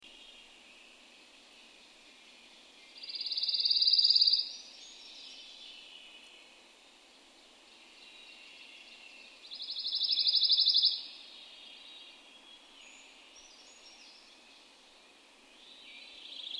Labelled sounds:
Pine Warbler (Setophaga pinus)
- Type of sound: song
- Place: Exeter, Washington, Rhode Island, United States
- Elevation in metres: 100
- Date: 2012-05-17 05:16
- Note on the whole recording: sings with immediate variety at dawn